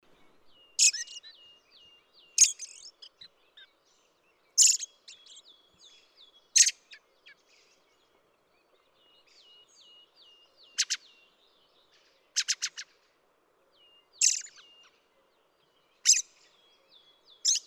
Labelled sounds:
Red-throated Thrush (Turdus ruficollis)
- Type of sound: song
- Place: Ider Gol, Mongolia
- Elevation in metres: 2230
- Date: 2013-05-25 05:08